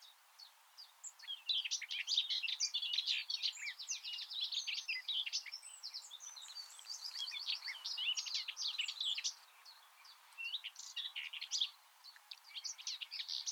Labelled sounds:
Common Whitethroat (Curruca communis)
- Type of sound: song